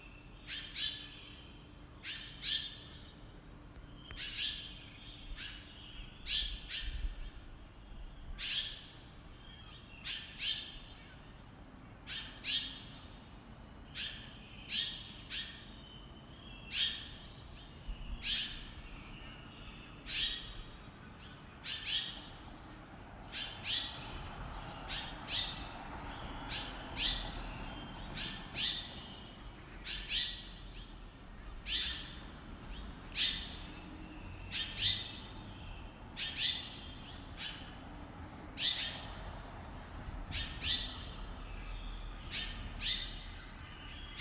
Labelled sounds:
Austral Thrush (Turdus falcklandii)